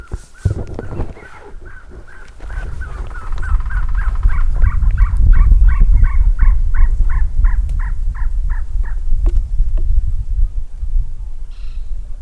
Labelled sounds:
Russet-throated Puffbird (Hypnelus ruficollis)
- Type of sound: song
- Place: Aparta Hotel el Oasis, Taganga, Santa Marta, Magdalena, Colombia
- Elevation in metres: 70
- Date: 2017-01-05 07:00
- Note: One individual was heard on arid scrub in a alternative trail to Bahia Concha. Recording distance was 5 meters